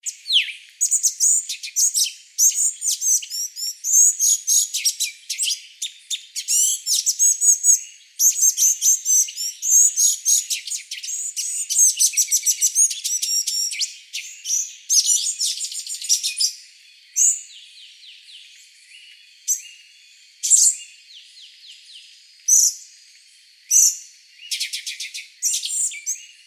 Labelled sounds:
Ochre-breasted Tanager (Chlorothraupis stolzmanni)
- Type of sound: song
- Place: Un Poco del Choco, Pichincha, Ecuador
- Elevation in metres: 1200
- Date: 2015-02-09 07:00